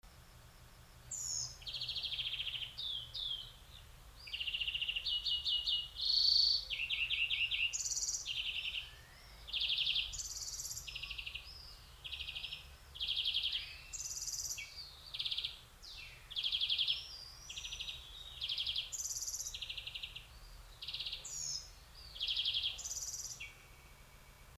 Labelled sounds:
European Greenfinch (Chloris chloris)
- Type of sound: song
- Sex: male
- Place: Córdoba, Córdoba, Andalucía, Spain
- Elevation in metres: 110
- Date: 2019-06-02
- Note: Cantando en la antena de mi azotea. Cerca de mi casa hay una gran zona ajardinada